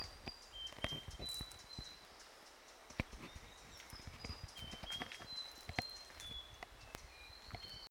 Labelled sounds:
Northern Nightingale-Wren (Microcerculus philomela)
- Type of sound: call, song
- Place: Arenal Volcano NP (Observatory Lodge), Alajuela, Costa Rica
- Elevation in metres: 750
- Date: 2019-02-18 06:15